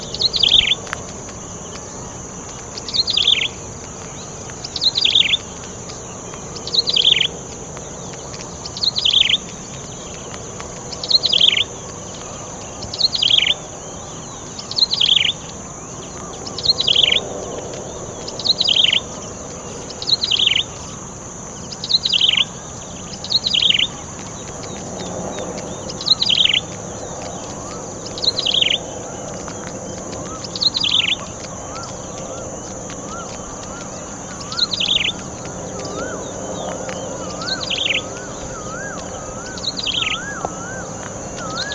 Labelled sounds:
Yellow-bellied Prinia (Prinia flaviventris)
- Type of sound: song
- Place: Lat Krabang, Thailand
- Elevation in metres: 0
- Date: 2019-03-20 07:30